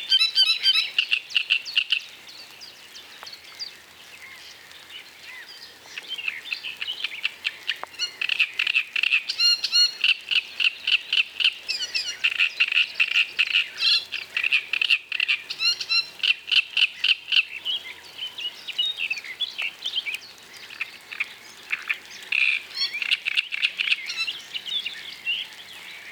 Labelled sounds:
Great Reed Warbler (Acrocephalus arundinaceus)
- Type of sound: song